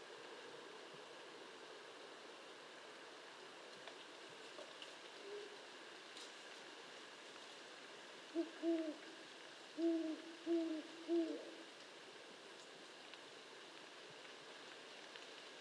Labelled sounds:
Great Horned Owl (Bubo virginianus)